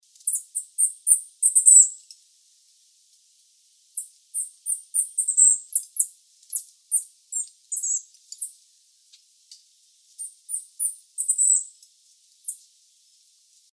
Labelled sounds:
Madagascar Yellowbrow (Crossleyia xanthophrys)
- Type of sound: call, song
- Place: Anjozorobe, Mananara Lodge, Madagascar
- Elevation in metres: 1300
- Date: 2012-11-17